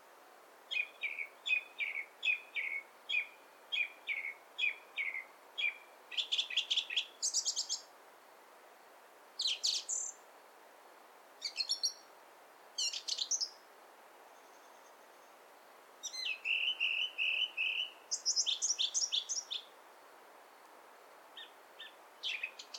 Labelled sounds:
Song Thrush (Turdus philomelos)
- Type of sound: song